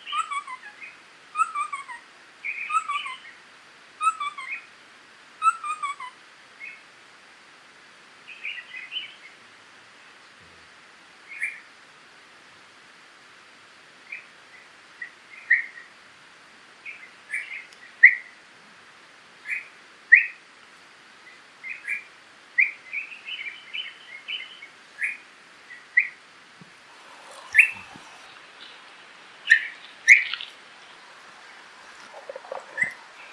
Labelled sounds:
Slaty Bristlefront (Merulaxis ater)